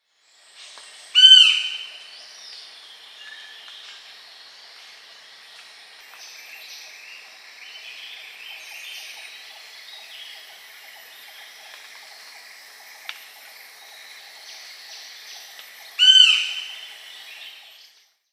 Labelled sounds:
Banded Woodpecker (Chrysophlegma miniaceum)
- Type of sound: call
- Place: Sri Phang Nga National Park, Khura Buri, Chang Wat Phang-nga, Thailand
- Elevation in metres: 70
- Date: 2016-04-14 06:30